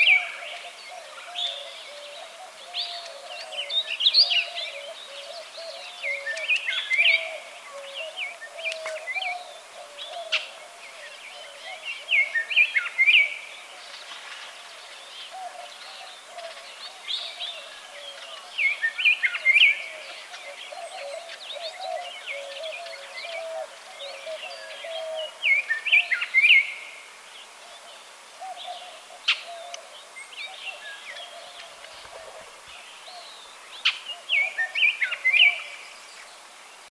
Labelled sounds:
Scott's Oriole (Icterus parisorum)
- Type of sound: song